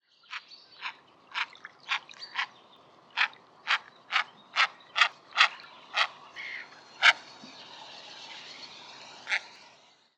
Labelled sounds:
Red-breasted Merganser (Mergus serrator)
- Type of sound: flight call
- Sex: female, male
- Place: Bådahällan, Umeå Municipality, Västerbotten County, Sweden
- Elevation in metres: 0
- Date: 2023-05-15 07:00